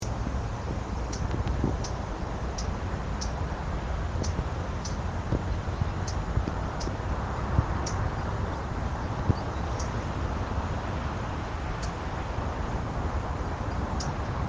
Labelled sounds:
Eurasian Blackcap (Sylvia atricapilla)
- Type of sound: call
- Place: Melta 25 Aprile (near Trento), Provincia di Trento, Trentino-Alto Adige, Italy
- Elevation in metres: 200
- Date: 2019-09-16 13:00